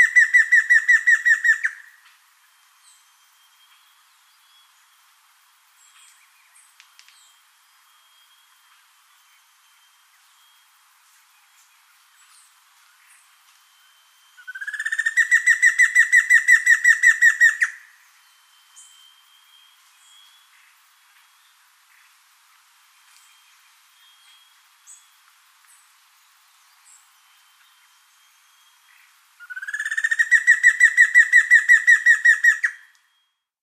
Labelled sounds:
Giant Antshrike (Batara cinerea)
- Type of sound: song